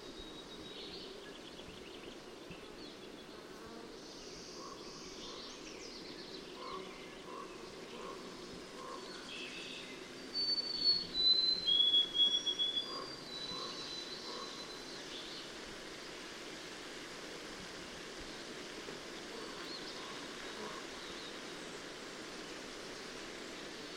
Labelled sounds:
White-throated Sparrow (Zonotrichia albicollis)
- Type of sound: song